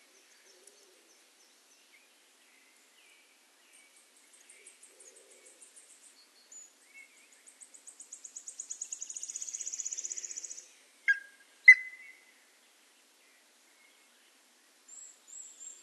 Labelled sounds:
Greater Spotted Eagle (Clanga clanga)
- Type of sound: call